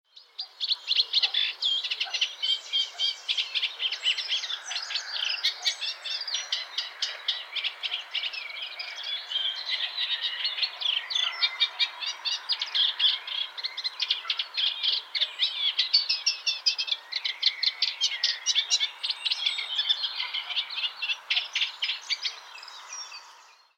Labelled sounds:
Eurasian Reed Warbler (Acrocephalus scirpaceus)
- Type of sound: song
- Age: adult
- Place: Geel, Antwerpen, Vlaanderen, Belgium
- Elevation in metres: 20
- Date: 2020-05-02 21:10